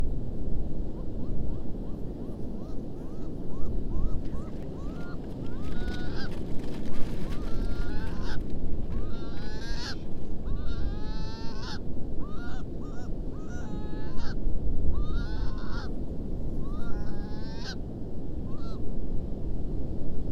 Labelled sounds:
Audouin's Gull (Ichthyaetus audouinii)
- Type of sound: call
- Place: Platja del Trabucador, Delta de l'Ebre, Tarragona, Catalunya, Spain
- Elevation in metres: 0
- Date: 2022-06-20 13:30